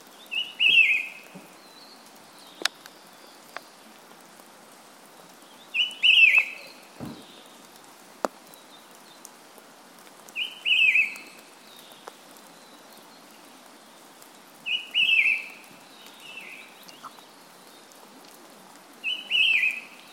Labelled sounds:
White-whiskered Laughingthrush (Trochalopteron morrisonianum)
- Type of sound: song
- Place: Heping District, Taichung City, Taiwan
- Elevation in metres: 2500
- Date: 2013-04-26 17:00